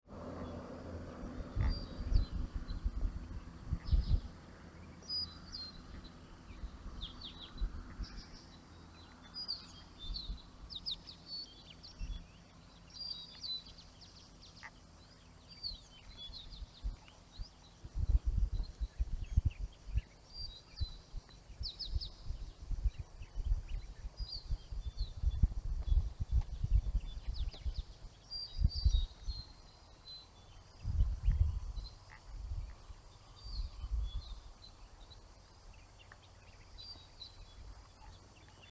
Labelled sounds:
Blue-rumped Parrot (Psittinus cyanurus)
- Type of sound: call
- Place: Taman Negara National Park, Malaysia
- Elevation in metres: 110
- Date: 2018-08-03 16:50